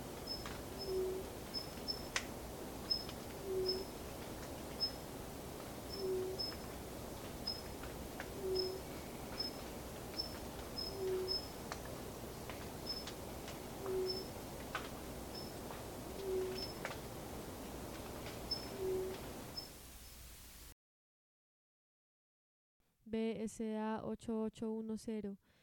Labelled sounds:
Ruddy Quail-Dove (Geotrygon montana)